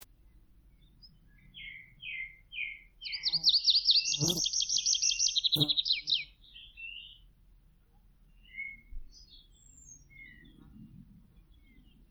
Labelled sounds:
Tree Pipit (Anthus trivialis)
- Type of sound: song
- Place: Trento, Provincia di Trento, Trentino-Alto Adige, Italy
- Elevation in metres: 1600
- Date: 2013-06-16 07:30